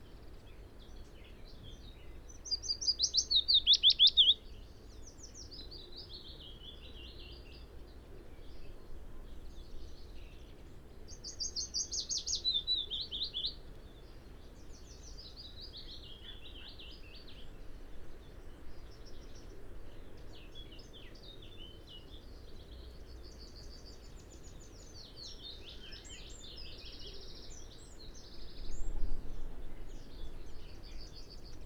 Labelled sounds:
Willow Warbler (Phylloscopus trochilus)
- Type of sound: song
- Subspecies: trochilus
- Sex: male
- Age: adult
- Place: Ryedale District, (near West Lutton), North Yorkshire, England, United Kingdom
- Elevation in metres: 100
- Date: 2020-04-21 07:26